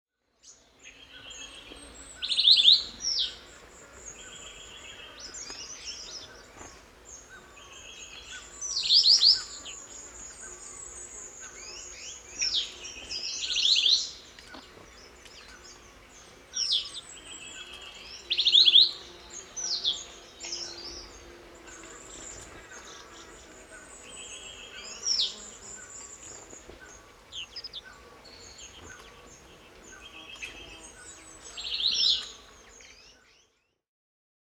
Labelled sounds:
Long-tailed Minivet (Pericrocotus ethologus)
- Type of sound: call
- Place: Shivapuri National Park, Kathmandu, Bagmati Province, Nepal
- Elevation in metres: 2400
- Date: 2023-03-14 09:30